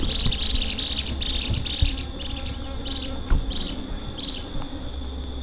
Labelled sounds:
Rufous-sided Pygmy Tyrant (Euscarthmus rufomarginatus)
- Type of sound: song
- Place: San Lorenzo de Pampa, Beni, BO, Bolivia
- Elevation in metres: 150
- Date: 2005-12-11 15:40
- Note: Habitat: Cerrado grassland. Weather: Overcast. Perch height: 15m. Distance to observer: 2m. Id-ed by: Sight. Sex of main vocalizer: pair. Number vocalizing: 2